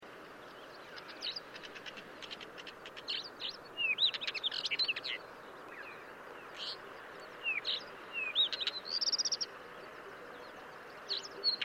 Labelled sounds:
Northern Wheatear (Oenanthe oenanthe)
- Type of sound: song
- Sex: male
- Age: adult
- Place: Bagà, el Berguedà, Catalunya, Spain
- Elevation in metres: 800
- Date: 2021-06-19 08:00
- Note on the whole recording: Song from a perch and in flight